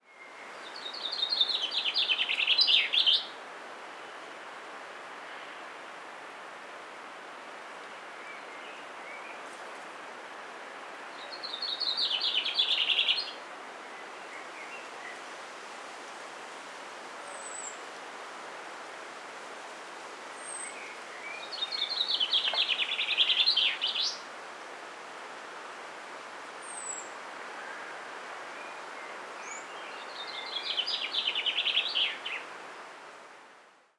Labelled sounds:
Common Chaffinch (Fringilla coelebs)
- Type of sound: song
- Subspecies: maderensis
- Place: Madeira, Madeira, Portugal
- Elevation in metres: 550
- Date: 2016-05-02 16:40
- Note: Same bird as XC316406 and XC316405 . High-pass filtered (1500Hz, 6dB)